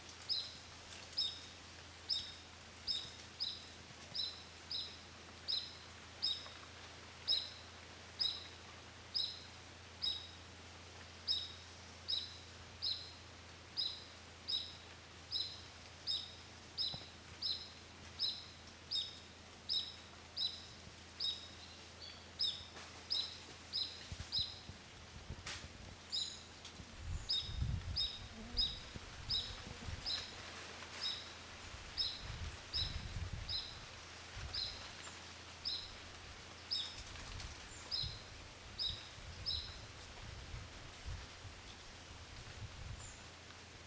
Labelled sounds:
Black Bee-eater (Merops gularis)
- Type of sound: call, song
- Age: adult
- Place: Djomo, Bayanga, Sangha-Mbare, Central African Republic
- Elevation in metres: 380
- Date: 2021-01-13 16:00